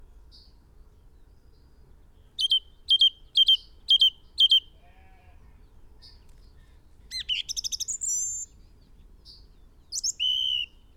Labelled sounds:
Song Thrush (Turdus philomelos)
- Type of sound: song
- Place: Ryedale District (near West Lutton), North Yorkshire, England, United Kingdom
- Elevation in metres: 90
- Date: 2017-03-13 05:44
- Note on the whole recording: Corn bunting call and song ... not filtered ... parabolic ... background noise ... mainly sheep